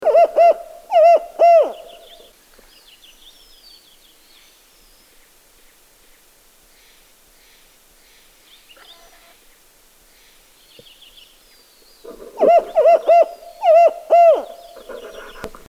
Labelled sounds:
Fulvous Owl (Strix fulvescens)
- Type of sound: song
- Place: Cerro San Felipe, Oaxaca, Mexico
- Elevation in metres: 2900
- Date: 2015-03-31 05:59
- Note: Presumed to be same bird as XC351334, XC351336, XC351338